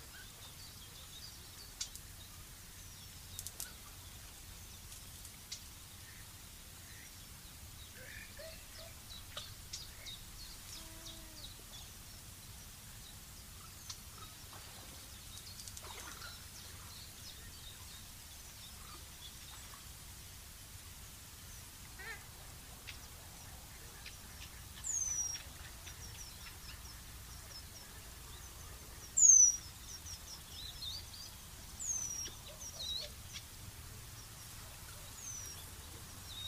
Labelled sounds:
African Reed Warbler (Acrocephalus baeticatus)